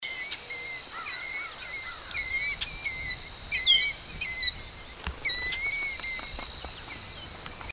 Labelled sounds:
Killdeer (Charadrius vociferus)
- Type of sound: flight call
- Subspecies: vociferus
- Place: Joachim Bible Refuge, Green County, Tennessee, United States
- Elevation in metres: 300
- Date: 2012-06-17
- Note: Several flying around us